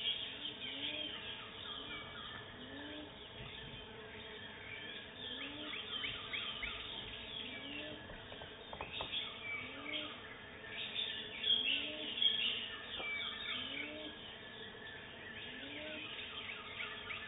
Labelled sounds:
Lemon Dove (Columba larvata)
- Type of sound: call